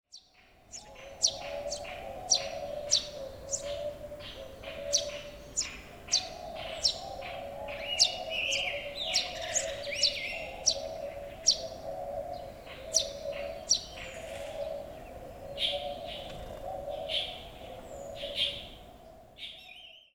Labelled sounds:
Eurasian Tree Sparrow (Passer montanus)
- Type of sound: call, wing beats
- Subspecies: saturatus
- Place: Tianlin Community, Shanghai, China
- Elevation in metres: 10
- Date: 2022-05-12 06:00